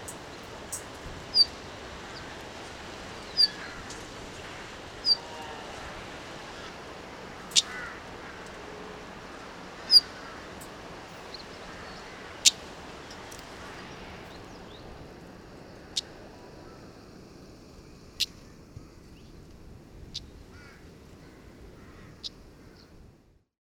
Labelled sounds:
Siberian Stonechat (Saxicola maurus)